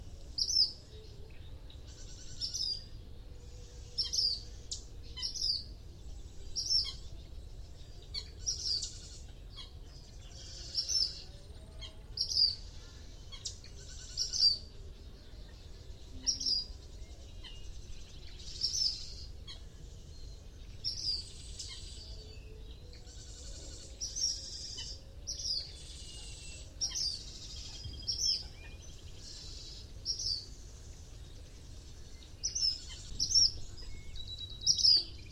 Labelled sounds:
Black Phoebe (Sayornis nigricans)
- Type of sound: song
- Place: Ciénegas del Lerma, México, Mexico
- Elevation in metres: 2600
- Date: 2015-06-21 10:00